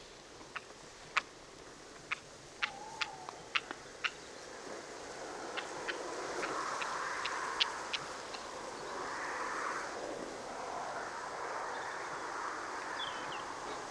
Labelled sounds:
European Nightjar (Caprimulgus europaeus)
- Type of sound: alarm call, flight call
- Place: Rochefort-en-Yvelines, Yvelines, Île-de-France, France
- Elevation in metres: 110
- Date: 2020-05-16 21:00